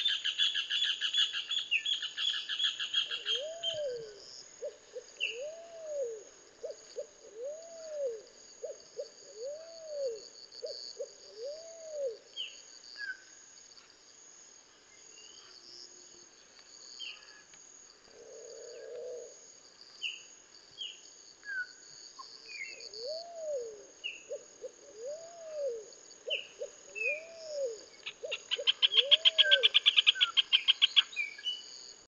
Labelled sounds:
Pale-vented Pigeon (Patagioenas cayennensis)